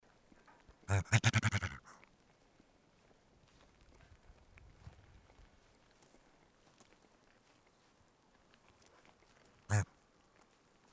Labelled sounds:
Dusky Grouse (Dendragapus obscurus)
- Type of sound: call
- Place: Black Canyon of the Gunnison River, Gunnison Co, CO, United States
- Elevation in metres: 2560
- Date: 2009-04-17 15:25
- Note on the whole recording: Aggresive calls from a male that was defending a stretch of road against all (people, cars, etc.). Mic was just out of pecking range of the bird's head